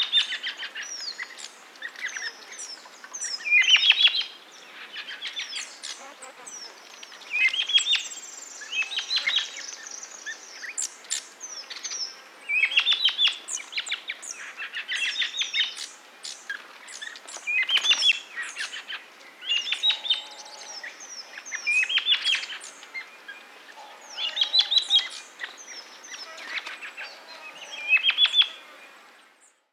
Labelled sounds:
Chestnut-crowned Babbler (Pomatostomus ruficeps)
- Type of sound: song